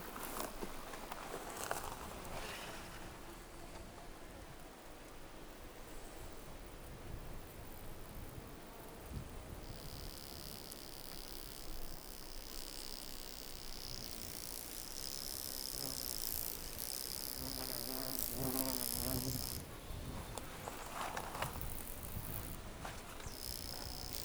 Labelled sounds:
Wing-buzzing Grasshopper (Stenobothrus rubicundulus)
- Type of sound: calling song
- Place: (N. Kavalai) Mt. Pangaion, Akrovouni – Ski Centre, 28VI2008 loc1, Greece
- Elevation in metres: 1250
- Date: 2008-06-28 15:09